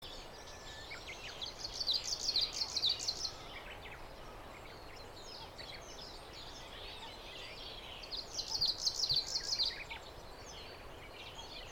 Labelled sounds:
Kamchatka Leaf Warbler (Phylloscopus examinandus)
- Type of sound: song
- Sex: male
- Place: selo Gornoye, ostrov Iturup, Sakhalinskaya oblast', Russian Federation
- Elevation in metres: 80
- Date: 2017-06-01 08:00